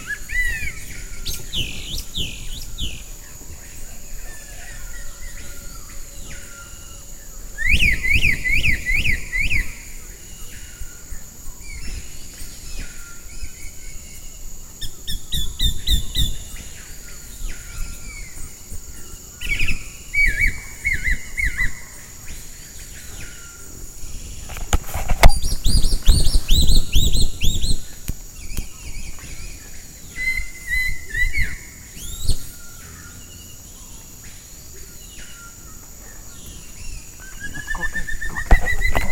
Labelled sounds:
Lawrence's Thrush (Turdus lawrencii)
- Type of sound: song